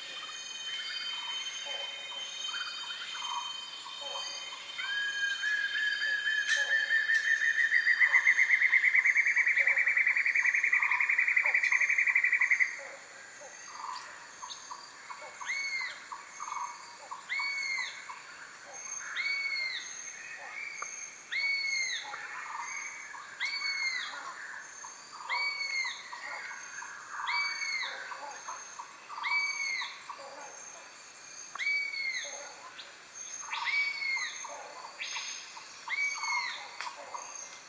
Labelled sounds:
Black-and-yellow Broadbill (Eurylaimus ochromalus)
- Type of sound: song